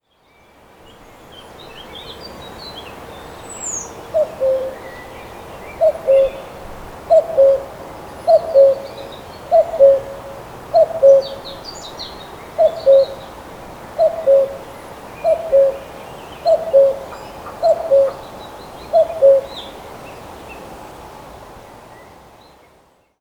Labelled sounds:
Common Cuckoo (Cuculus canorus)
- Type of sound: song
- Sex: male
- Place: Wrocław, Wrocław, Województwo dolnośląskie, Poland
- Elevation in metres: 130
- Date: 2016-05-17 19:00
- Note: Only noise reduction